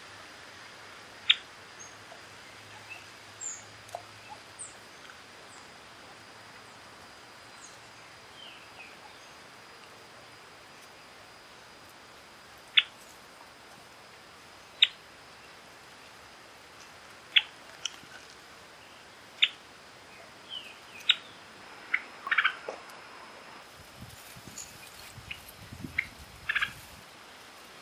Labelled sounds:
Rusty-fronted Tody-Flycatcher (Poecilotriccus latirostris)
- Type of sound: call, song
- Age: adult
- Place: Parque Estadual Altamiro de Moura Pacheco, Goianápolis, Goiás, Brazil
- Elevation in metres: 800
- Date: 2022-09-07 9:26